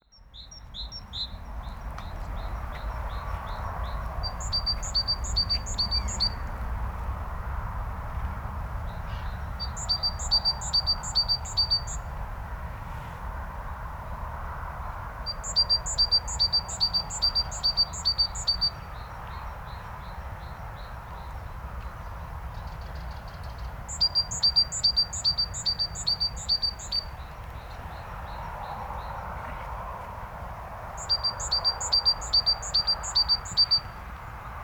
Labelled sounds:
Great Tit (Parus major)
- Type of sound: song
- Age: adult
- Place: Baix Llobregat (near Viladecans), Barcelona, Catalunya, Spain
- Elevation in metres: 0
- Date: 2020-02-15 11:30